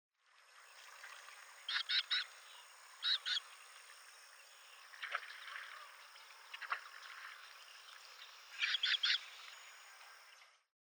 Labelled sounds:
Forster's Tern (Sterna forsteri)
- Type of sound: flight call
- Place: Viera Wetlands, Florida, United States
- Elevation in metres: 10
- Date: 2013-12-23 08:58
- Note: two birds feeding in freshwater marsh, one called